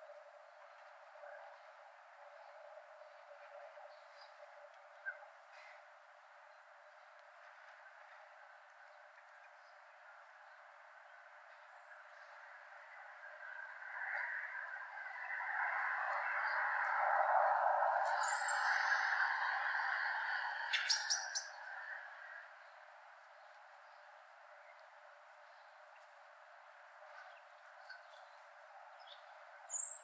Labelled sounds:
Common Blackbird (Turdus merula)